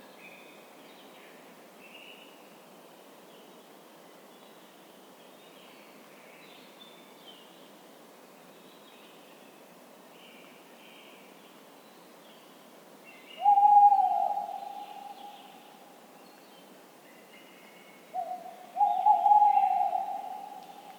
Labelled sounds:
Tawny Owl (Strix aluco)
- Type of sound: song